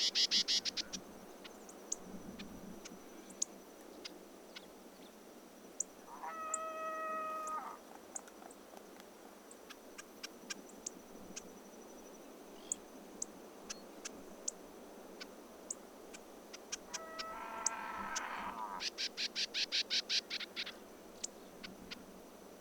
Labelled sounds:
Lesser Grass Finch (Emberizoides ypiranganus)